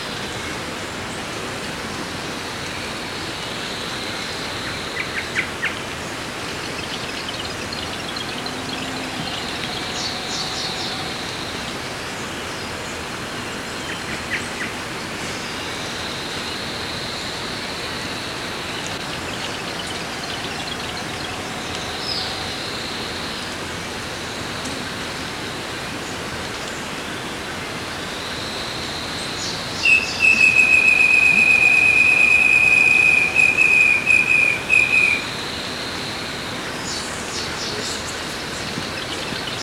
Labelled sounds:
Equatorial Antpitta (Grallaria saturata)
- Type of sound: song
- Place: Azuay: Río Mazan, Ecuador
- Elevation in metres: 3000
- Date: 1995-02-17